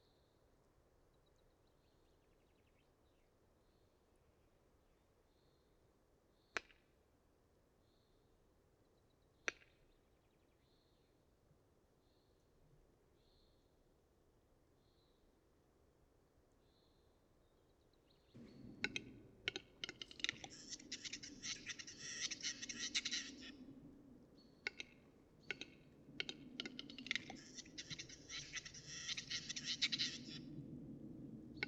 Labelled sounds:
Western Capercaillie (Tetrao urogallus)
- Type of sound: song